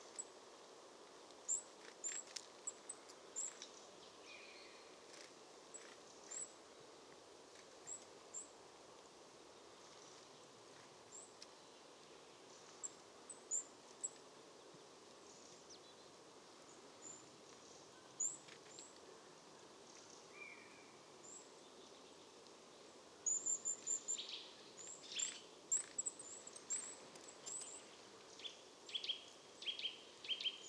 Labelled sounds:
European Crested Tit (Lophophanes cristatus)
- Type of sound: flight call
- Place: Rambouillet, Yvelines, Île-de-France, France
- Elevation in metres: 170
- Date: 2020-03-07 07:00